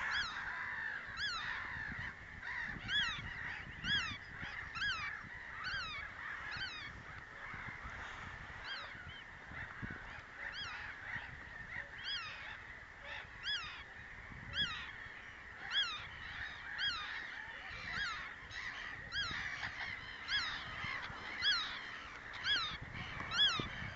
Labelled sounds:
Black-tailed Godwit (Limosa limosa)